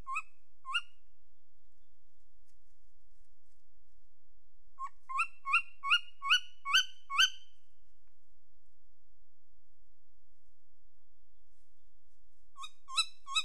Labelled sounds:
Tawny Owl (Strix aluco)
- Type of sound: call